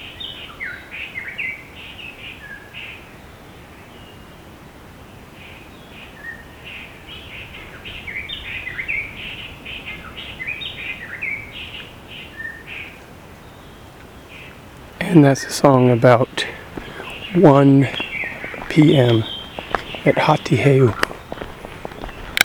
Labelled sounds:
Northern Marquesan Reed Warbler (Acrocephalus percernis)
- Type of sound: song